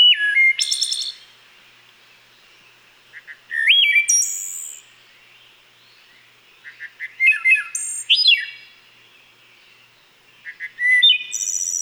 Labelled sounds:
Wood Thrush (Hylocichla mustelina)
- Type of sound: dawn song